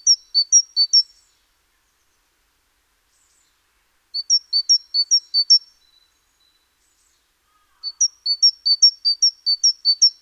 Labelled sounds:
Great Tit (Parus major)
- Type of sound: song